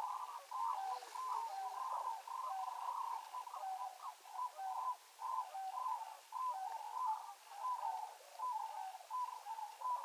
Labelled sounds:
Sandhill Crane (Antigone canadensis)
- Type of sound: call